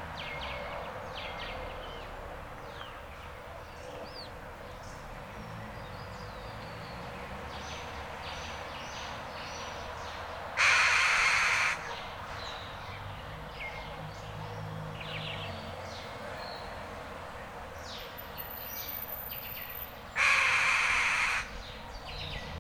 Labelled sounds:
Harris's Hawk (Parabuteo unicinctus)
- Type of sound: alarm call